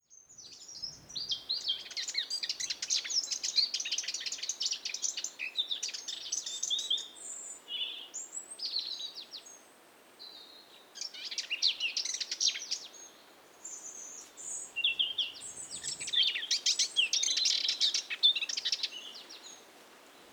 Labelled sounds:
Eastern Subalpine Warbler (Curruca cantillans)
- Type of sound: song
- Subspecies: cantillans
- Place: Beni M Tir, Ain Draham, Jendouba, Tunisia
- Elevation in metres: 650
- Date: 2015-05-13 14:00